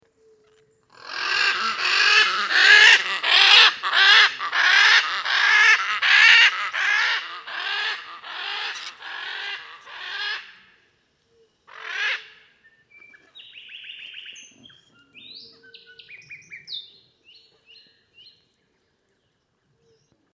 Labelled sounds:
Military Macaw (Ara militaris)
- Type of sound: call
- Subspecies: mexicanus
- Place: Panuco Road, Sinaloa, Mexico
- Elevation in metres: 600
- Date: 2019-04-19 09:23
- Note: one loud, close sequence; or A. m. sheffleri